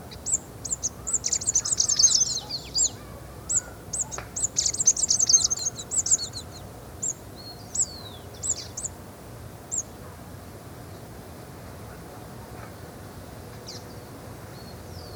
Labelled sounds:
Scrub Tanager (Stilpnia vitriolina)
- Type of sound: duet?